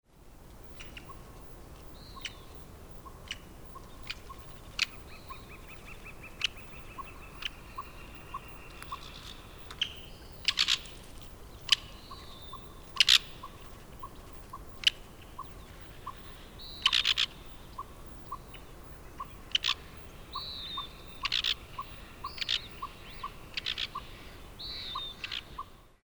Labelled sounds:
Black-backed Woodpecker (Picoides arcticus)
- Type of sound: call, chatter
- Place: Lake McDaniel, Yakima Co., WA, United States
- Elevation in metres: 1064
- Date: 2009-08-17 7:40